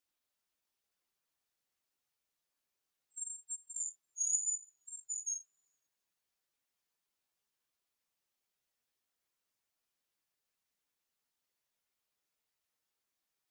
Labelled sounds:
Hazel Grouse (Tetrastes bonasia)
- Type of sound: song full